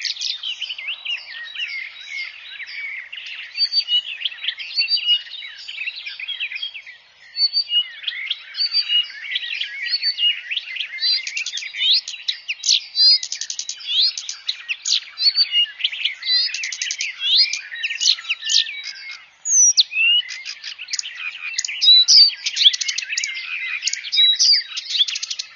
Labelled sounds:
Blyth's Reed Warbler (Acrocephalus dumetorum)